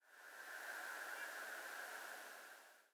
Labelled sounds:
Eurasian Bullfinch (Pyrrhula pyrrhula)
- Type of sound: flight call, nocturnal flight call
- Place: Tychy Hetmańska (near Tychy), Tychy, śląskie, Poland
- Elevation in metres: 260
- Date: 2020-03-20 04:50